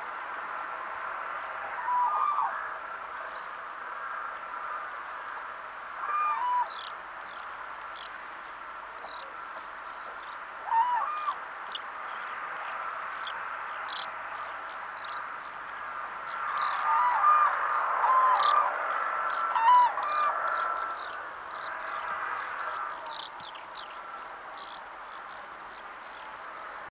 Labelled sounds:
Black-necked Crane (Grus nigricollis)
- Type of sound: flight call